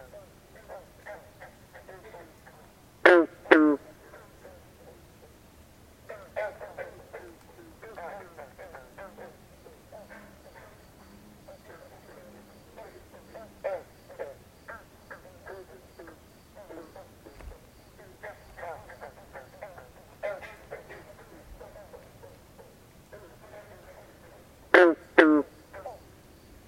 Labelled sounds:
Bronze Frog (Aquarana clamitans)
- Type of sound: advertisement call